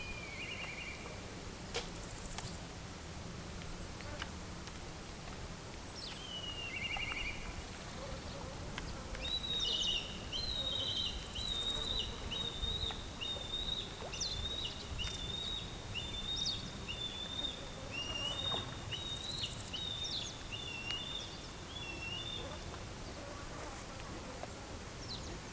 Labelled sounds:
Black Kite (Milvus migrans)